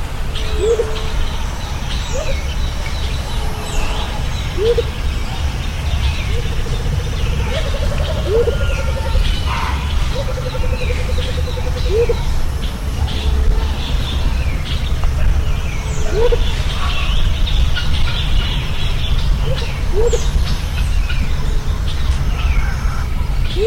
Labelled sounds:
Amazonian Motmot (Momotus momota)
- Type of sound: song